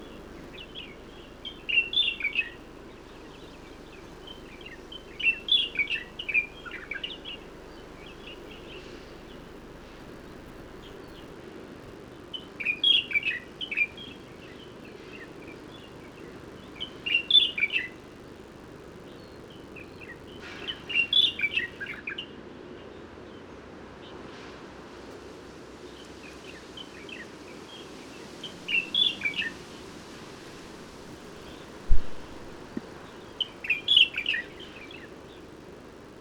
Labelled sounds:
Light-vented Bulbul (Pycnonotus sinensis)
- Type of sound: song
- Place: Dongyin Nursery, Taiwan
- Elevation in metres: 20
- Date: 2021-04-13 11:00